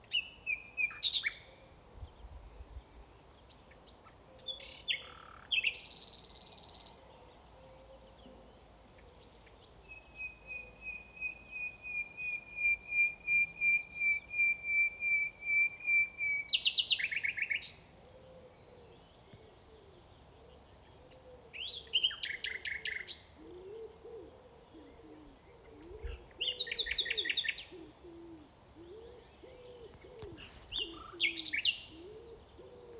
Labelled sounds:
Common Nightingale (Luscinia megarhynchos)
- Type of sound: song